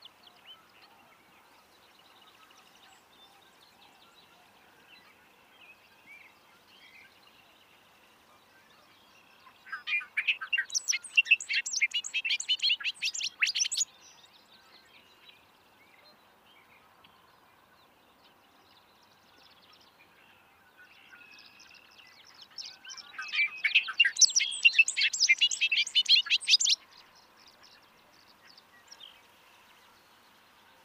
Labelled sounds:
Bobolink (Dolichonyx oryzivorus)
- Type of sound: song